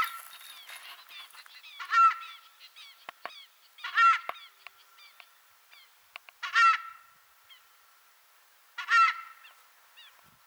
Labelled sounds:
Southern Screamer (Chauna torquata)
- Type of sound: call